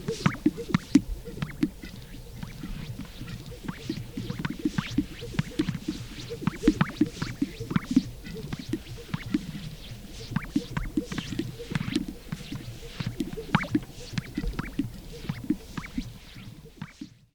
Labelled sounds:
Sage Grouse (Centrocercus urophasianus)
- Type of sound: song